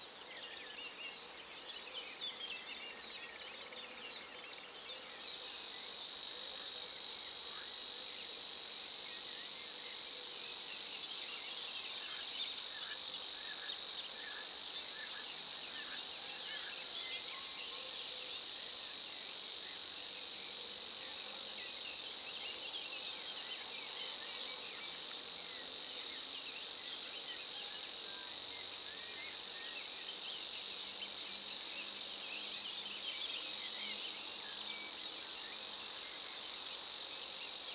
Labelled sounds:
Savi's Warbler (Locustella luscinioides)